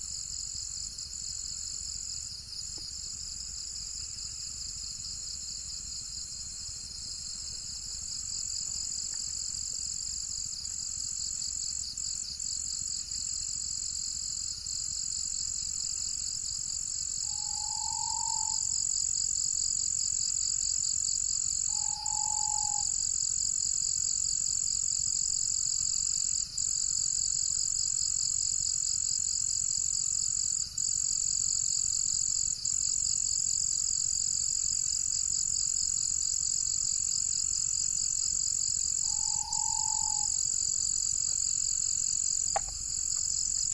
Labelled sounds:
Banggai Scops Owl (Otus mendeni)
- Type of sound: call